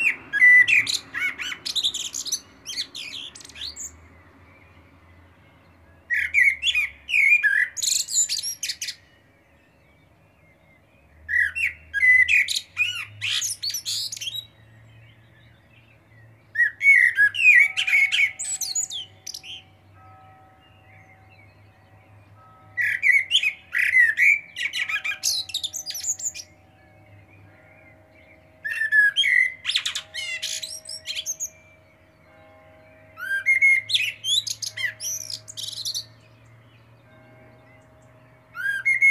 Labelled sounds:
Common Blackbird (Turdus merula)
- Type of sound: song